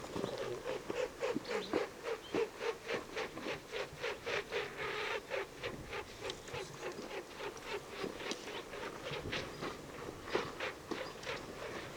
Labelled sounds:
Northern Raven (Corvus corax)
- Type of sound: flight call
- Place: Tugrug, Mankhan, Khovd, Mongolia
- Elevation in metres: 1300
- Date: 2022-08-26 09:00